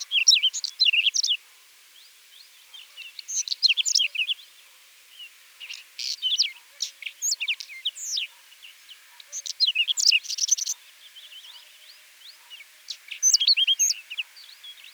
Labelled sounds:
Whinchat (Saxicola rubetra)
- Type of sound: song